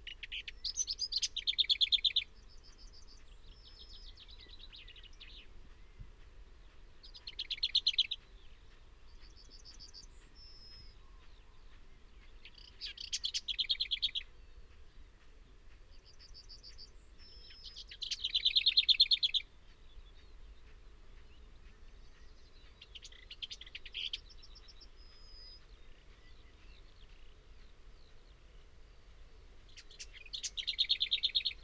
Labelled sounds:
Lesser Whitethroat (Curruca curruca)
- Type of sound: song